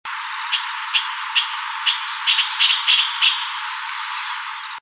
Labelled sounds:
Puff-throated Bulbul (Alophoixus pallidus)
- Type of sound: call
- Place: Phong Nha-Ke Bang National Park, Vietnam
- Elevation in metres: 130
- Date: 2023-03-07 08:15